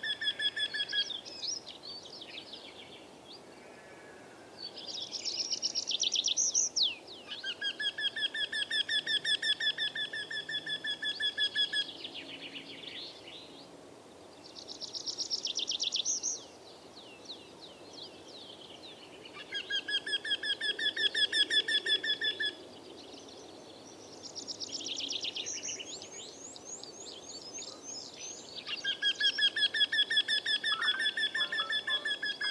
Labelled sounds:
Eurasian Wryneck (Jynx torquilla)
- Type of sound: song